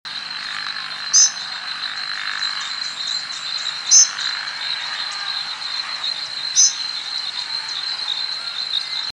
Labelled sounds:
Little Weaver (Ploceus luteolus)
- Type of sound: call
- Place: Ouadiour, Gossas, Fatick, Senegal
- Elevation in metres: 30
- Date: 2015-10-10 10:33